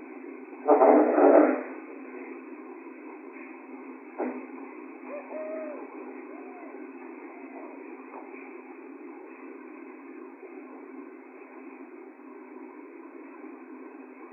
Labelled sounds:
Eurasian Collared Dove (Streptopelia decaocto)